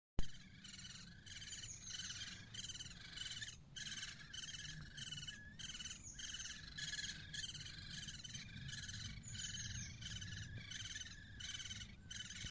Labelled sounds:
Great Spotted Woodpecker (Dendrocopos major)
- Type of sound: call
- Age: nestling
- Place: Csákvár, Bicske District, Fejér, Hungary
- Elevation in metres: 210
- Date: 2023-05-13 15:00
- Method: in the hand
- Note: Young birds were calling the parents in a hole of a tree. I saw one of the parents but I couldn't see it exactly. The parent was a family of Picidae. I think it was Dryocopus martius or Dendrocopos major. So I ask for your help